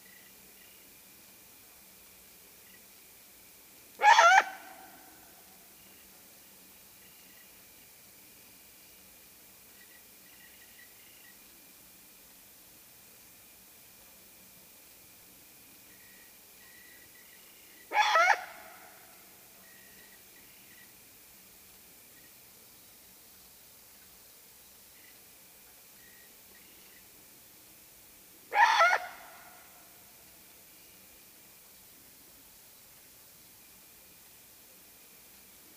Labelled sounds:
Great Horned Owl (Bubo virginianus)